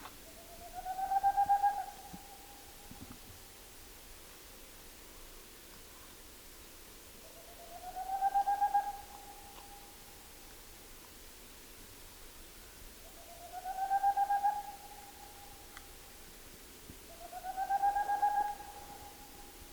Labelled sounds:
Boreal Owl (Aegolius funereus)